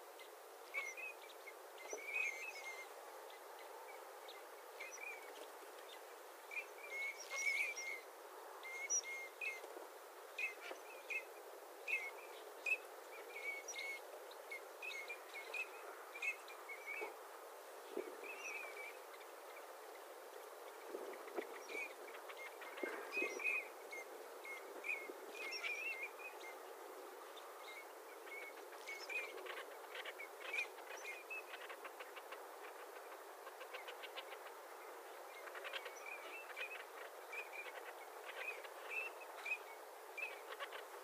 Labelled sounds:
Eurasian Teal (Anas crecca)